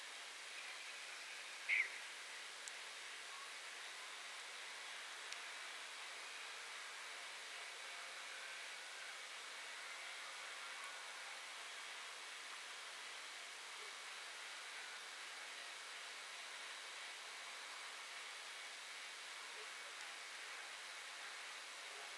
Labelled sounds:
Little Bittern (Ixobrychus minutus)
- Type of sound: nocturnal flight call
- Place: Plaça Vila VNG - Catalunya, Spain
- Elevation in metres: 20
- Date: 2022-09-01 04:08